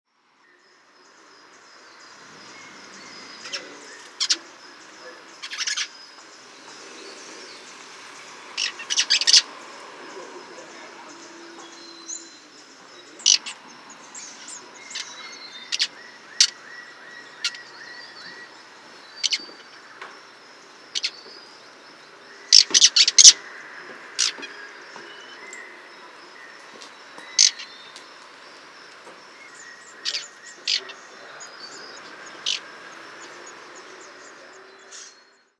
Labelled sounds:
Plume-toed Swiftlet (Collocalia affinis)
- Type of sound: call
- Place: Mount Kinabalu, Sabah, Borneo, Malaysia
- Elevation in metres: 3600
- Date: 2014-01-05 06:52
- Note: Breeding birds on HQ